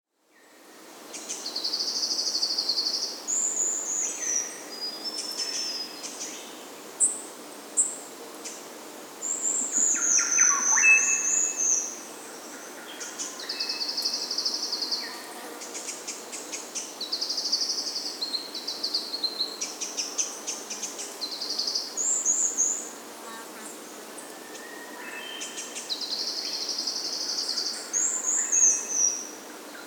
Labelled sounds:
Scrubtit (Acanthornis magna)
- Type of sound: call, song
- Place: Nietta, Central Coast Council, Tasmania, Australia
- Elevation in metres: 500
- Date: 2020-11-24 08:30